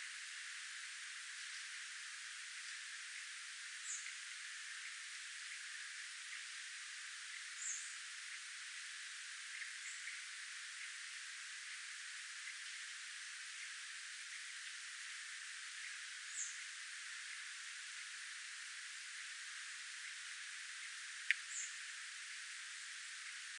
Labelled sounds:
Hawfinch (Coccothraustes coccothraustes)
- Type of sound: call